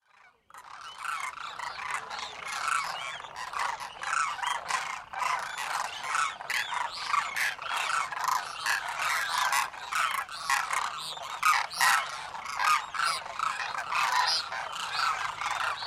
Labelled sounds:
Demoiselle Crane (Grus virgo)
- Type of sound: call
- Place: Khichan, Jodhpur, Rajasthan, India
- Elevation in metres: 220
- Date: 2016-12-26 10:30
- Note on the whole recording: Continual calling from large flock loafing by small pool on edge of town after morning feeding